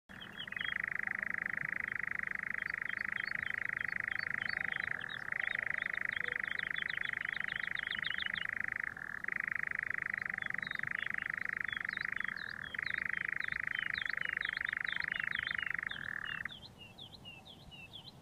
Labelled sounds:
European Nightjar (Caprimulgus europaeus)
- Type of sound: song
- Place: Oder-Spree (near Spreenhagen), Brandenburg, Germany
- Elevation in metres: 40
- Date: 2018-05-01 04:43